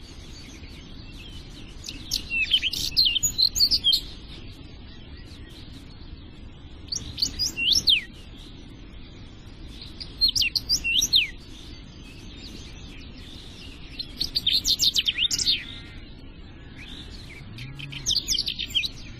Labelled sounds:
Whinchat (Saxicola rubetra)
- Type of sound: imitation, song
- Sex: male
- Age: adult
- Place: Prášily, Klatovy, Plzeňský kraj, Czech Republic
- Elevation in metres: 900
- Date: 2020-06-16 05:30
- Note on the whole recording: imitation Carpodacus erythrinus, Fringilla coelebs